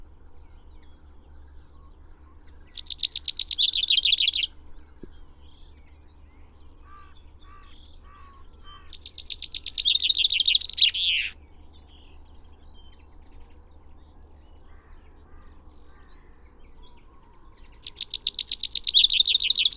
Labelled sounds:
Common Chaffinch (Fringilla coelebs)
- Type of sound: call, song
- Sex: male
- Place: Ryedale District (near Helperthorpe), North Yorkshire, England, United Kingdom
- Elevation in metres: 80
- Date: 2014-03-24 06:15
- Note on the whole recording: Chaffinch song and calls ... not filtered ... parabolic ... traffic noise